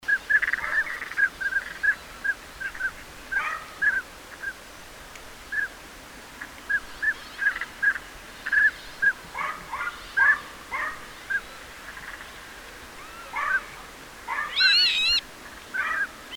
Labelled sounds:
Northern Pintail (Anas acuta)
- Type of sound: flight call, song
- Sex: female, male
- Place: Poland Pomiechówek (near Stanisławowo), Nowy Dwór Mazowiecki County, Masovian Voivodeship, Poland
- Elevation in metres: 70
- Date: 2013-04-08 21:25